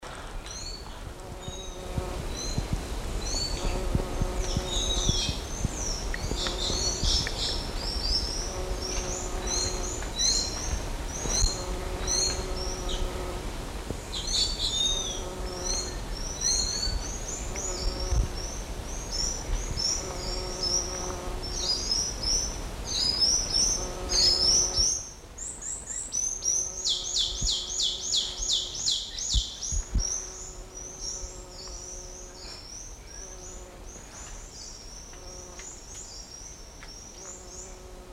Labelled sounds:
Hooded Mountain Tanager (Buthraupis montana)
- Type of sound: song
- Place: Finca Yerbabuenal (sobre Toche), canon del rio Toche, Tolima, Colombia
- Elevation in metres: 2400
- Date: 1998-06-22 15:50